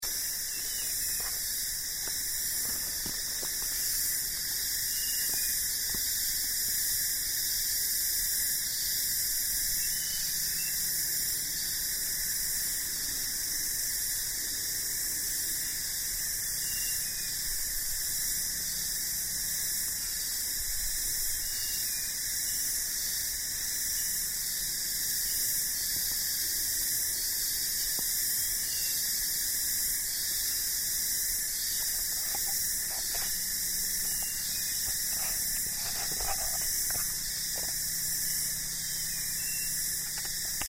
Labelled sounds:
Banggai Jungle Flycatcher (Cyornis pelingensis)
- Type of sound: song
- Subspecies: pelingensis
- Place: north of Kawalu, Peleng (site 1), Indonesia
- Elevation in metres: 50
- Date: 2011-06-25 07:40
- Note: The song of this species is relatively quiet and easy to overlook with all the insect noise on this island